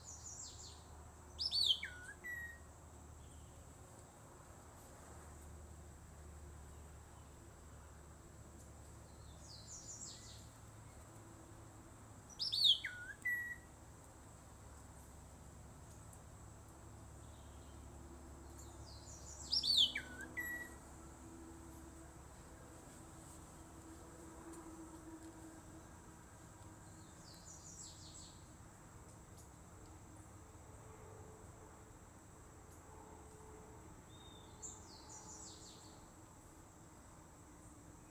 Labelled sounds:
White-breasted Wood Wren (Henicorhina leucosticta)
- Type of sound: song